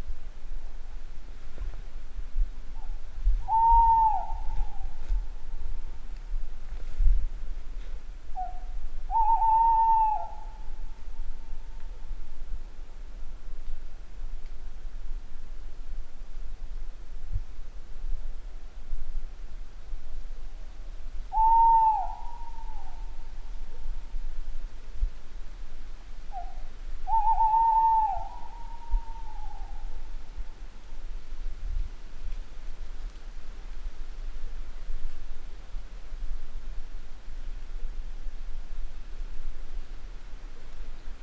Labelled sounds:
Tawny Owl (Strix aluco)
- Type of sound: song